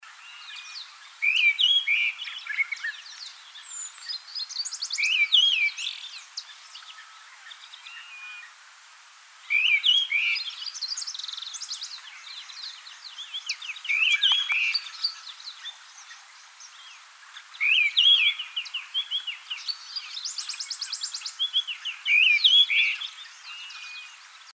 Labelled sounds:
Kurrichane Thrush (Turdus libonyana)